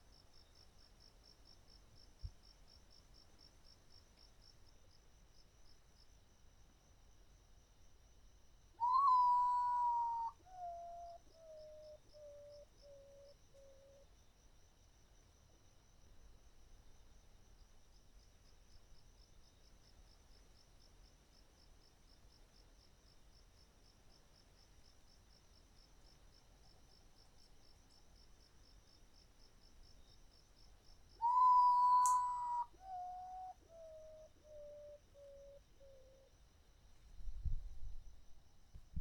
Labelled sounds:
Common Potoo (Nyctibius griseus)
- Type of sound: song